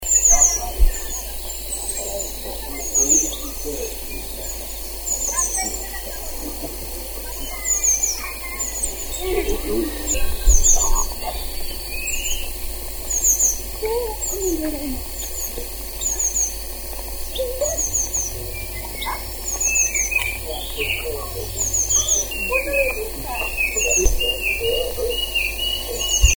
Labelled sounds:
Little Minivet (Pericrocotus lansbergei)
- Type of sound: call
- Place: Puarlolo, Flores, Indonesia
- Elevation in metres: 500
- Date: 2015-06-27 10:00